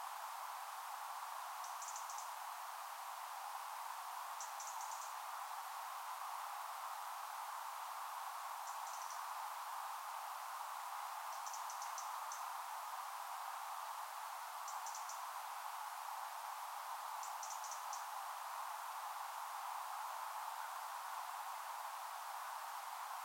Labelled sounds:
European Robin (Erithacus rubecula)
- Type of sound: call